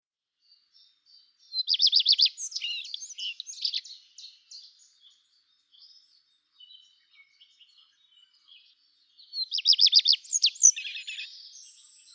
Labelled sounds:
Common Redstart (Phoenicurus phoenicurus)
- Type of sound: song
- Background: Winterkoning)
- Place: De Biesbosch, Noord-Brabant, Netherlands
- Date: 2007-04-15 11:40